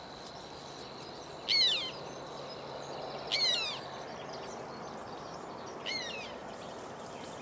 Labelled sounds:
Black Tern (Chlidonias niger)
- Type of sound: flight call, song
- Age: adult
- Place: Lexmond, Vijfheerenlanden, Zuid-Holland, Netherlands
- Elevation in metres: 0
- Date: 2020-06-01 6:42
- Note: Birds foraging over freshwater. Habitat is a freshwater marsh area collecting (bosom) water from nearby polders with sedge and reed and deciduous trees, e.g. willow, alder, hawthorn. Olympus LS12 with 2 Primo EM172 mics